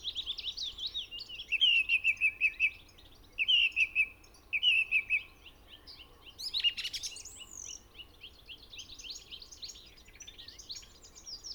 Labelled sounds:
Song Thrush (Turdus philomelos)
- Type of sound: song